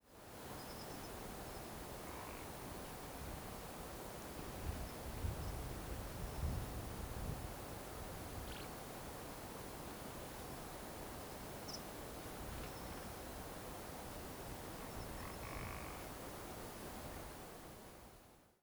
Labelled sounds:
Rock Ptarmigan (Lagopus muta)
- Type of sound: song
- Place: Schlappinerjoch, Gargellen, Bez. Bludenz, Vorarlberg, Austria
- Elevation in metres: 2200
- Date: 2021-10-02 06:55
- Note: mountain pass, 2200m asl, migration, "DawnMig"